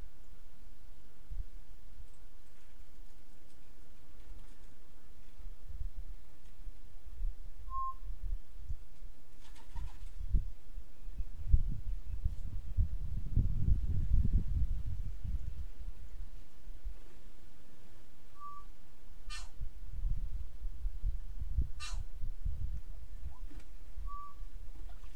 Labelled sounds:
New Zealand Bellbird (Anthornis melanura)
- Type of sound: song